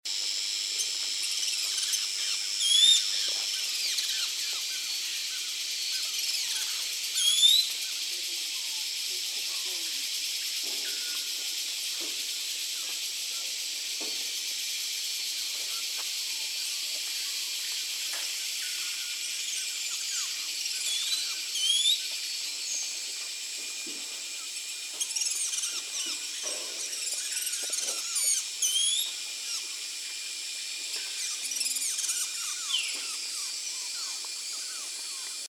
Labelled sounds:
Pink-throated Becard (Pachyramphus minor)
- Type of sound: call
- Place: Sacha Lodge, Sucumbios, Ecuador
- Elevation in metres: 250
- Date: 2006-08-03 10:00
- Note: Natural vocalizations from a pair in canopy below canopy walkway (about 25m up). Probably male giving most of the longer notes, with both birds giving chatters